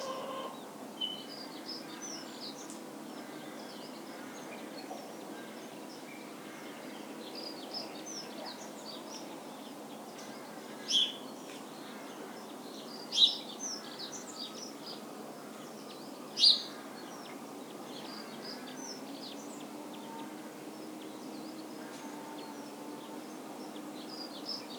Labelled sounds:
Red Crossbill (Loxia curvirostra)
- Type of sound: call, flight call
- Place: Knott End-on-Sea, Fylde, Lancashire, England, United Kingdom
- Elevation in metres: 0
- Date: 2021-03-06 08:37
- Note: N6. Recorded using a Sony PCM-M10 digital audio recorder. Edited using Audacity; high pass filter